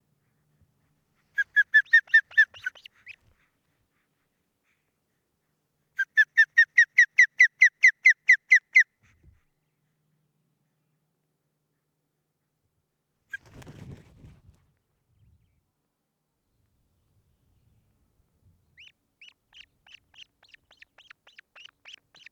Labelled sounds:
Western Osprey (Pandion haliaetus)
- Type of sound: begging call, call
- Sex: female
- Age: adult, nestling
- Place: near Ferness, Highland Council, Scotland, United Kingdom
- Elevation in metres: 200
- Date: 1999-06-11 16:30
- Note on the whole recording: female lands on nest, call & breathing heard; adult heartbeat after 2nd landing at 50 sec. young begging. mic in nest under licence 30 sec segment removed from 16 seconds in